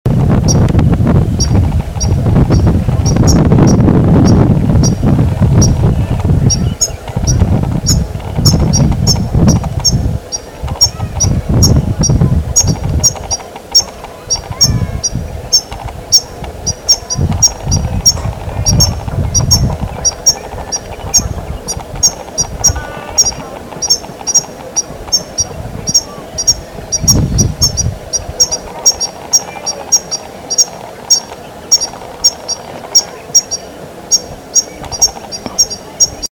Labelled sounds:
Broad-tailed Grassbird (Schoenicola platyurus)
- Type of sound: mongoose was around. the juv and the parent was continuously calling for locatio
- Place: Pune, Pune, Maharashtra, India
- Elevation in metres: 1300
- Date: 2015-09-12 14:30
- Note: Juv bird and parent continuously calling ..Mongoose was observed moving in the thicket some time before